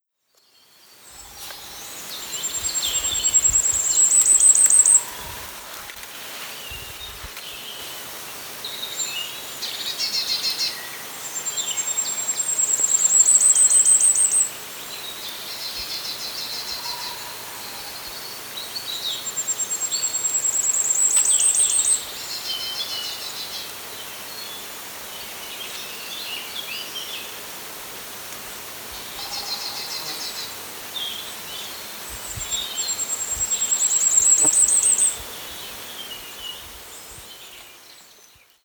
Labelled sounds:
Common Firecrest (Regulus ignicapilla)
- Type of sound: song
- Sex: male
- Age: adult
- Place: Marval, Haute-Vienne, Nouvelle-Aquitaine, France
- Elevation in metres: 340
- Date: 2020-04-04 16:30
- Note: Small lake surrounded by mixed woodland, mainly Oak, Chestnut , Birch. Sunny afternoon. Bird singing from 4-5m high in tree for a minute before moving off. Heard singing at this spot several times recently